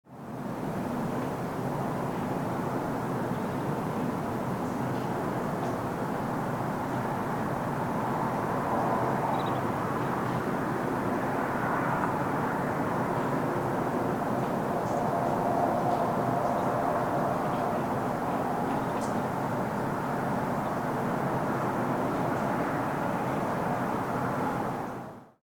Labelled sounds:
Snow Bunting (Plectrophenax nivalis)
- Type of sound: flight call
- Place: Pihlajamäki, Helsinki, Uusimaa, Finland
- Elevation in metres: 40
- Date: 2018-10-19 03:59